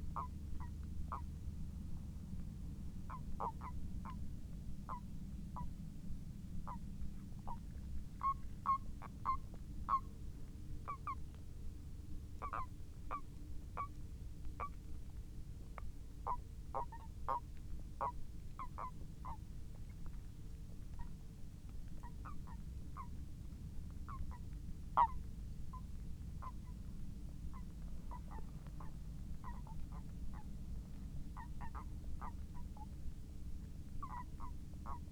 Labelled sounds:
Common Toad (Bufo bufo)
- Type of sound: advertisement call